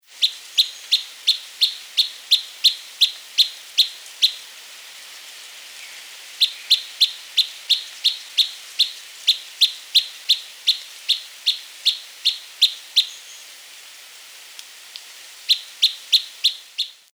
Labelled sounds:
Tropical Pewee (Contopus cinereus)
- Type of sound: call
- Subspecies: cinereus
- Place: Itatiaia National Park. Rio Maromba trail, Brazil
- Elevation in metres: 1100
- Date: 1997-05-24 07:15